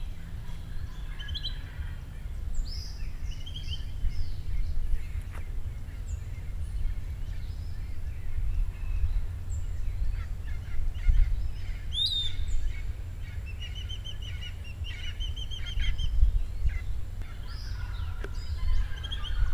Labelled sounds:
Piratic Flycatcher (Legatus leucophaius)
- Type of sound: song